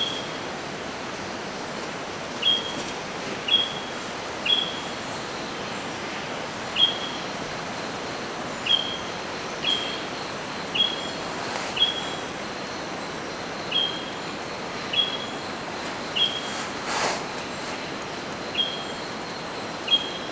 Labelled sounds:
Olive Sunbird (Cyanomitra olivacea)
- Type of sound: call